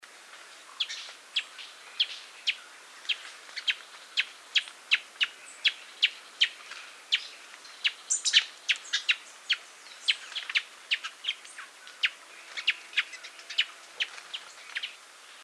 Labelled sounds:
Brazilian Tanager (Ramphocelus bresilia)
- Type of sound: call
- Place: Rio Vermelho, Barra do Una, São Sebastião, São Paulo, Brazil
- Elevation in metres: 10
- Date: 2004-08-16 8:32
- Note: DCB 477-21i